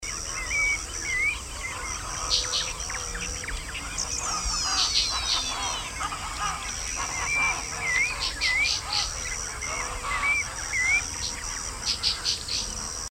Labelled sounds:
Rufous-bellied Thrush (Turdus rufiventris)
- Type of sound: song
- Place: Transpantaneira south of Pixaim, MT, Brazil
- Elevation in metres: 110
- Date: 2000-09-18 06:46
- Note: The 2- and 3-note song, heard three times. When I made this recording, Ricardo Parrini, who was with me, thought it was probably a thrush. Fifteen years later I showed it to Dante Buzzetti who identified it as an 'ensaio de canto' (half song) of Turdus rufiventris or T. amaurochalinus, probably the former. I have changed the ID to Turdus rufiventris, ID questioned